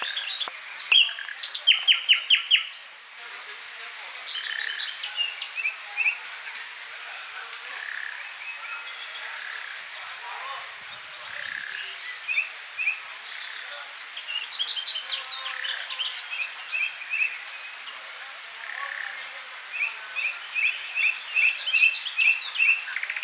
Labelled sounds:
Common Nightingale (Luscinia megarhynchos)
- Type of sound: song
- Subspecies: golzii
- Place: Kizyl-Turuk, Kitob tumani, Qashqadaryo Viloyati, Uzbekistan
- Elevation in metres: 1200
- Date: 2023-05-14 14:30